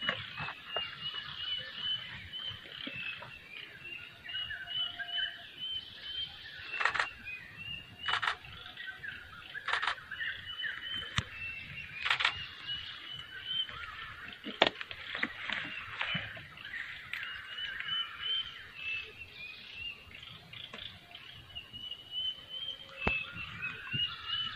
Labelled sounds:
White-starred Robin (Pogonocichla stellata)
- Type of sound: call